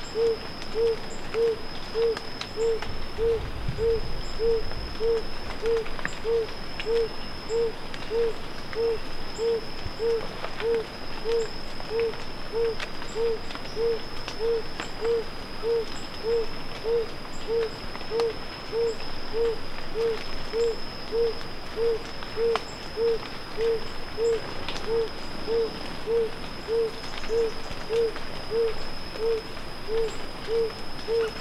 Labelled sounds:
Bronze Ground Dove (Pampusana beccarii)
- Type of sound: song